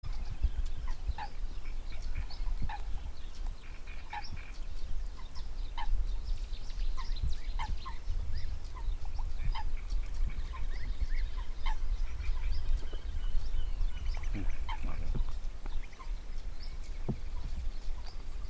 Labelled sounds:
Eurasian Coot (Fulica atra)
- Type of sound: call
- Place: complejo endorréico de las cabezas de san juan, sevilla, andalucía, Spain
- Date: 2014-04-12